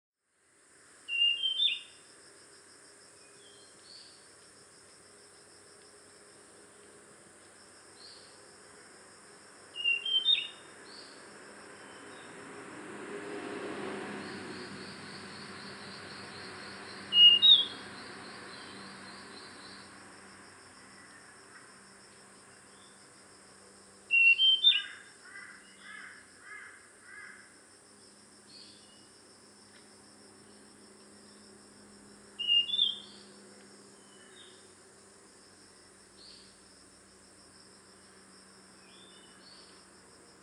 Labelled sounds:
Ryukyu Flycatcher (Ficedula owstoni)
- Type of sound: song
- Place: Ishigaki-jima, central region, Japan
- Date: 2015-05-26 12:30